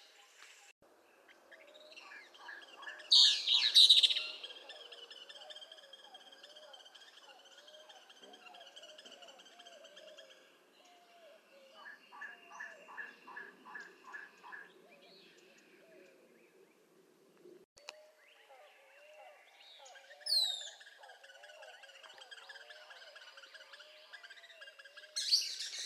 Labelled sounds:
Thick-billed Kingbird (Tyrannus crassirostris)
- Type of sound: call